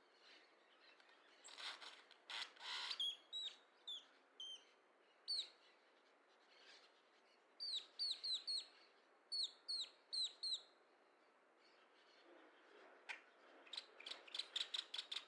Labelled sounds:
Great-tailed Grackle (Quiscalus mexicanus)
- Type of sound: song